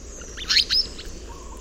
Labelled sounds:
Seychelles Paradise Flycatcher (Terpsiphone corvina)
- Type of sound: call
- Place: La Digue, La Digue, Seychelles
- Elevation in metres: 20
- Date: 2017-10-25 14:30